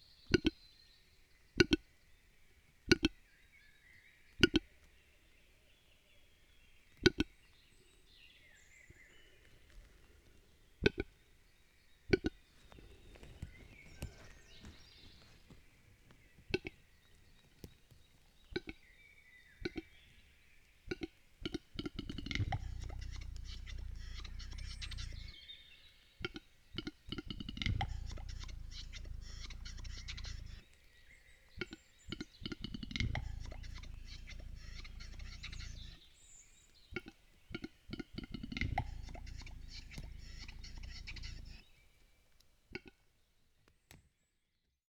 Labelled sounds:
Western Capercaillie (Tetrao urogallus)
- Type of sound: song